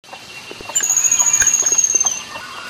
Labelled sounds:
White-wedged Piculet (Picumnus albosquamatus)
- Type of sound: song
- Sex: male
- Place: Reserva do Setor Sítio de Recreio Caraíbas-Goiânia, Goiás, Brazil
- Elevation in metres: 750
- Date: 2018-10-16 10:05